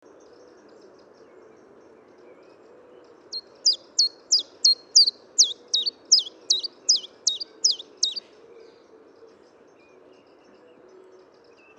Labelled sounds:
Common Chiffchaff (Phylloscopus collybita)
- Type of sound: song
- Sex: male
- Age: adult
- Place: Paris, Arrondissement de Paris, Île-de-France, France
- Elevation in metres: 50
- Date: 2020-03-08 07:30